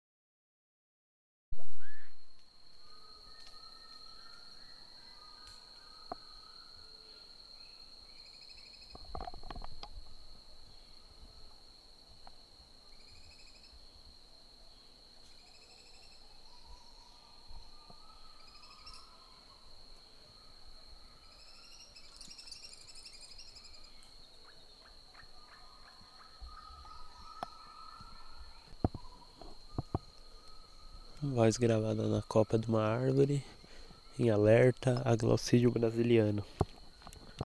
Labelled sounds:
Swallow-winged Puffbird (Chelidoptera tenebrosa)
- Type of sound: alarm call
- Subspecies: tenebrosa
- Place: Faz. Verde Mar, Ribas do Rio Pardo, Mato Grosso do Sul, Brazil
- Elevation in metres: 380
- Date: 2012-09-16 08:00
- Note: FCF01363 - Fonoteca Casa da Floresta